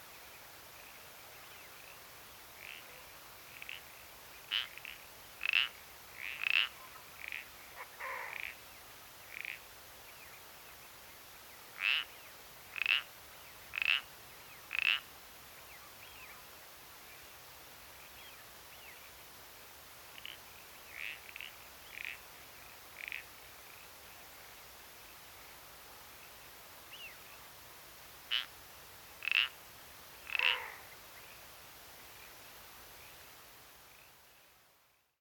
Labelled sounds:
Iberian parsley frog (Pelodytes ibericus)
- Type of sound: advertisement call